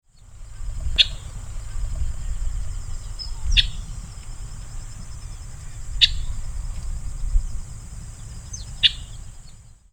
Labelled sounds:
Scarlet-headed Blackbird (Amblyramphus holosericeus)
- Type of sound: call
- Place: Laguna - Santa Catarina, Brazil
- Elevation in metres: 0
- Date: 2012-05-22 09:49